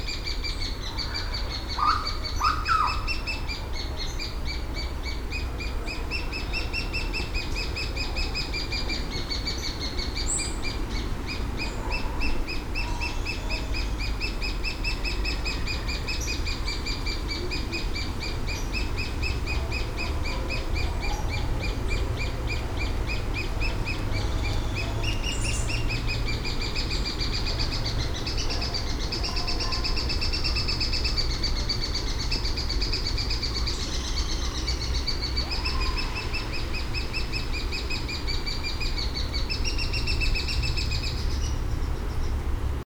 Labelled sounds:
Lesser Woodcreeper (Xiphorhynchus fuscus)
- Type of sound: song